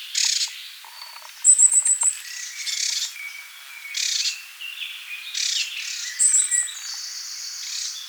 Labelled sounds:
Coal Tit (Periparus ater)
- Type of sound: call
- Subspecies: michalowskii
- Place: Mtskheta-Mtianeti, Georgia
- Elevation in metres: 1500
- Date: 2019-06-06 12:30
- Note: typical "snarling" call of this subspecies and other high-pitched calls